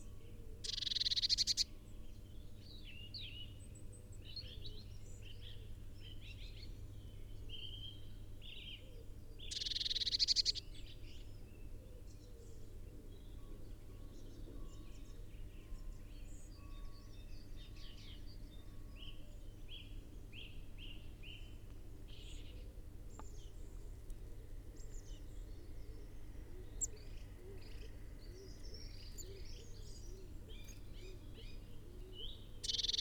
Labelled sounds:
Eurasian Blue Tit (Cyanistes caeruleus)
- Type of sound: call